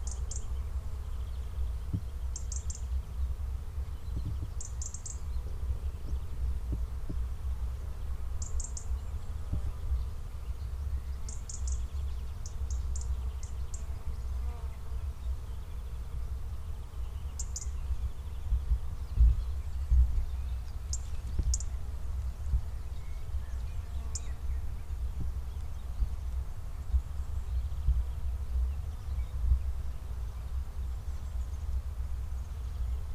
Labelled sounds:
European Robin (Erithacus rubecula)
- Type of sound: call